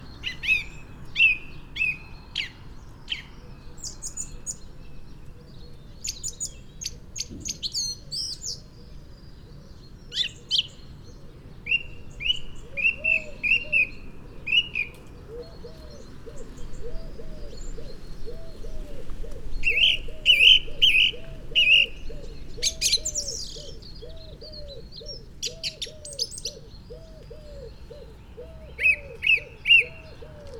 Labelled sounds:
Song Thrush (Turdus philomelos)
- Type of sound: song
- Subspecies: clarkei
- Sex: male
- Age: adult
- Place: Ryedale District (near Helperthorpe), North Yorkshire, England, United Kingdom
- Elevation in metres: 80
- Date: 2021-02-19 06:48